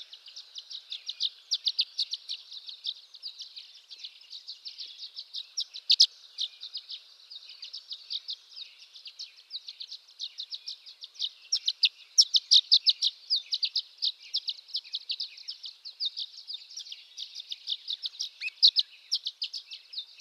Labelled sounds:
Violet-green Swallow (Tachycineta thalassina)
- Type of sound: dawn song